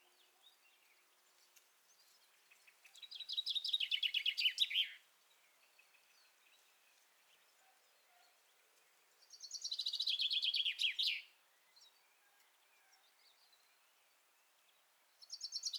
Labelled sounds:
Common Chaffinch (Fringilla coelebs)
- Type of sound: song